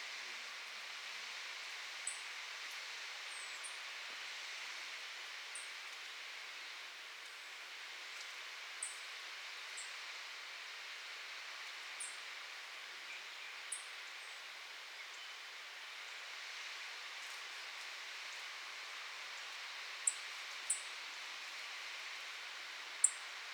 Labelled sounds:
Black-faced Bunting (Emberiza spodocephala)
- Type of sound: call